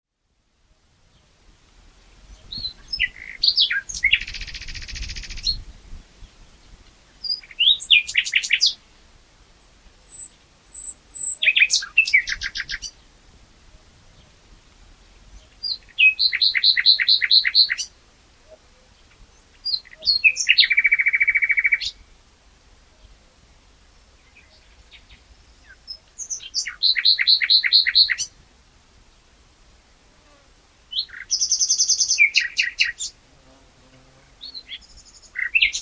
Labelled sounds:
Common Nightingale (Luscinia megarhynchos)
- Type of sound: song
- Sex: male
- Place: Chervenakovets, Strelcha, Pazardzhik Province, Bulgaria
- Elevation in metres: 480
- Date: 2015-06-07 15:46